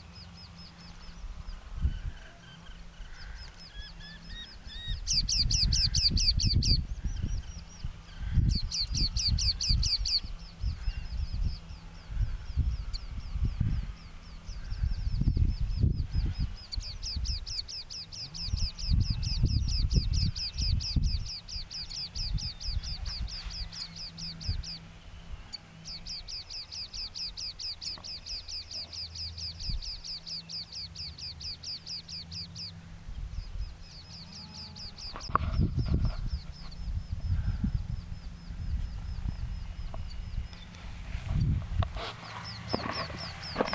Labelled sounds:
Rufous-eared Warbler (Malcorus pectoralis)
- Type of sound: call